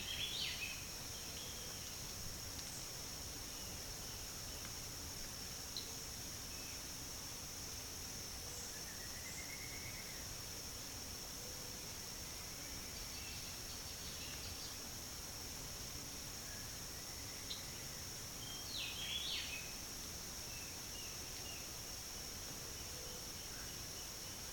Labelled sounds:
White-breasted Wood Wren (Henicorhina leucosticta)
- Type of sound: song